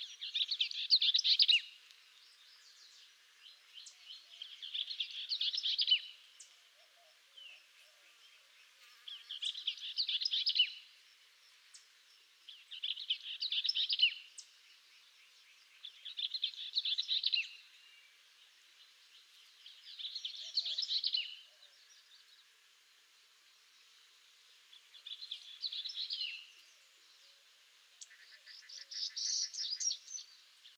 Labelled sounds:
Townsend's Warbler (Setophaga townsendi)